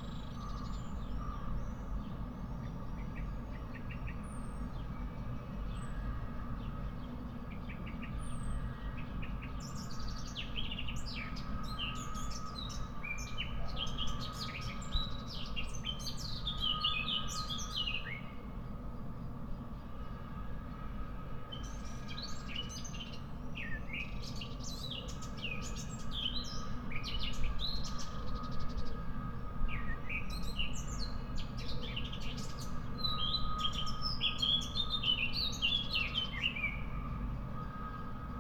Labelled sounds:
Eurasian Blackcap (Sylvia atricapilla)
- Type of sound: song